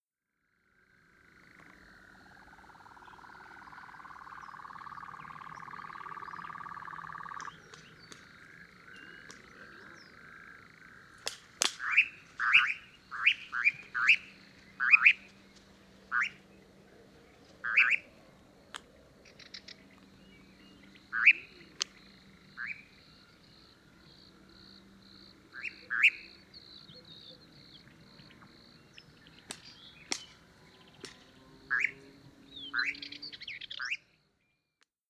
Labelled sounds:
European Nightjar (Caprimulgus europaeus)
- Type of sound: song
- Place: Garrigues (near Arbeca), Lleida, Catalunya, Spain
- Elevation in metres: 360
- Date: 2020-05-19 22:00